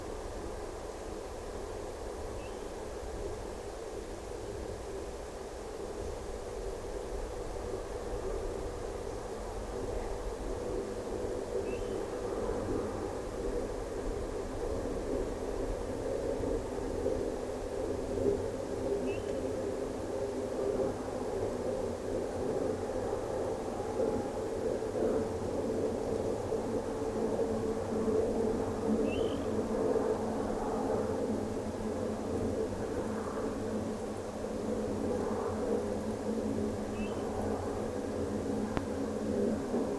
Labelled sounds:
Water Rail (Rallus aquaticus)
- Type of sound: nocturnal flight call
- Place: la Ville Allio Plourhan, Côtes-d'Armor, Bretagne, France
- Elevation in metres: 80
- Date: 2024-03-03 23:30